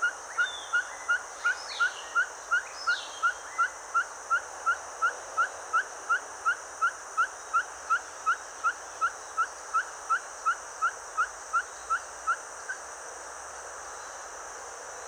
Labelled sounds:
Ferruginous Pygmy Owl (Glaucidium brasilianum)
- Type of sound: song